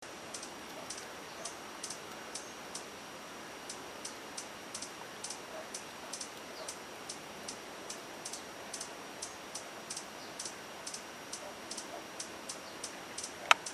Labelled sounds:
Glittering-bellied Emerald (Chlorostilbon lucidus)
- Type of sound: call
- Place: Criciúma, Criciúma, Santa Catarina, Brazil
- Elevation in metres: 60
- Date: 2011-05-25 17:00